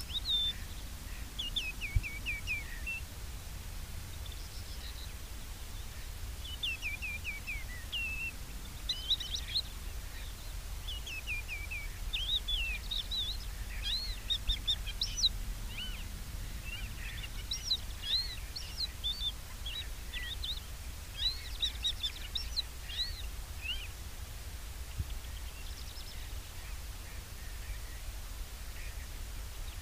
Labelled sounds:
Crested Lark (Galerida cristata)